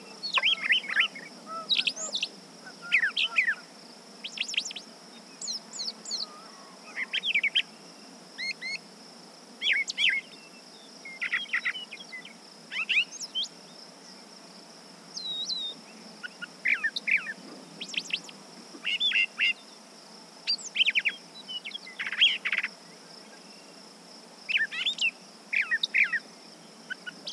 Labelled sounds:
Brown Thrasher (Toxostoma rufum)
- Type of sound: song